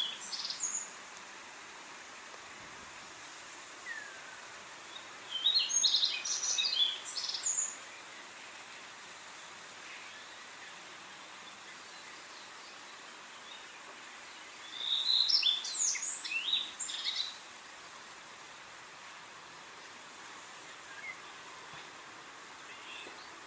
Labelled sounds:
Common Redstart (Phoenicurus phoenicurus)
- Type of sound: song